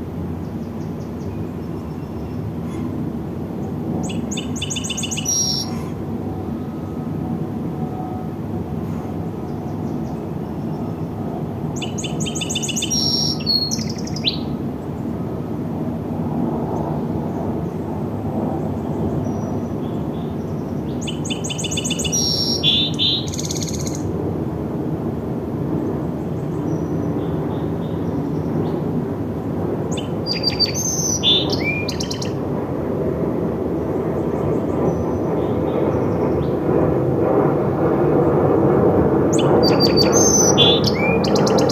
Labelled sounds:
Song Sparrow (Melospiza melodia)
- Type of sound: song